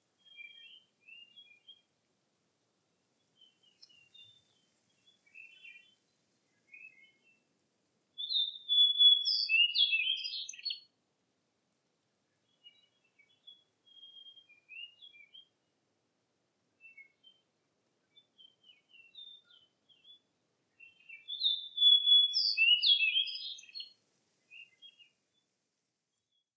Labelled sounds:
Red Fox Sparrow (Passerella iliaca)
- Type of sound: song